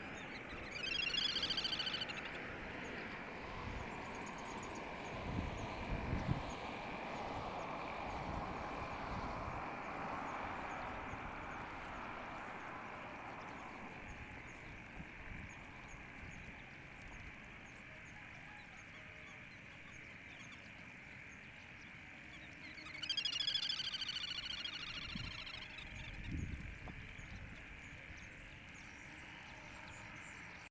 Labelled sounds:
Lesser Moorhen (Paragallinula angulata)